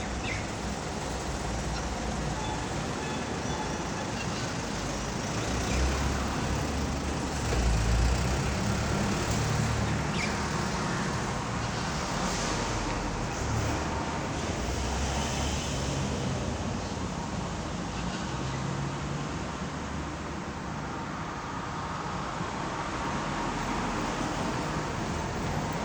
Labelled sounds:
Grey Butcherbird (Cracticus torquatus)